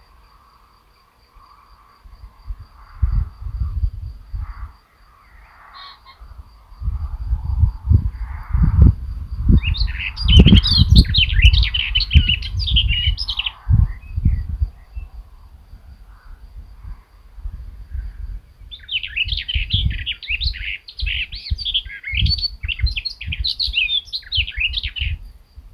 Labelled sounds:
Barred Warbler (Curruca nisoria)
- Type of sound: song